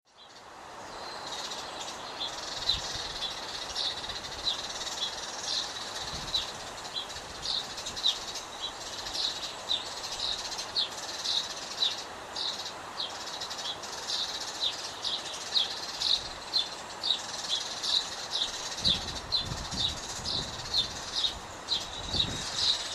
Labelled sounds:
Eurasian Tree Sparrow (Passer montanus)
- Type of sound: call
- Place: Parque do Bom Jesus (near Braga), Braga, Braga, Portugal
- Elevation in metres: 400
- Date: 2020-05-26 10:44